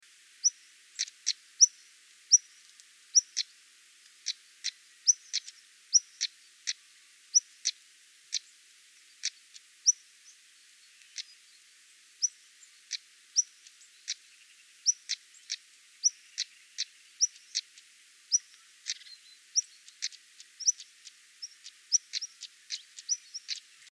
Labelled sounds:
European Stonechat (Saxicola rubicola)
- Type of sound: call
- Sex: female
- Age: adult
- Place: West-Terschelling, Terschelling, Friesland, Netherlands
- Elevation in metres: 10
- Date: 2020-08-29 09:30